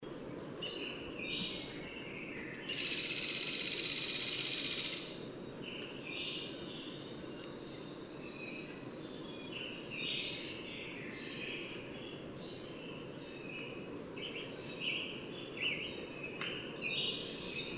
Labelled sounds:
Hairy Woodpecker (Leuconotopicus villosus)
- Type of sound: call
- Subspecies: sanctorum
- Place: Campamento El Triunfo, Chiapas, Mexico
- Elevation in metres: 2000
- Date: 2015-03-25 06:40
- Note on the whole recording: rattles at start, 1:23, and 4:42 (best)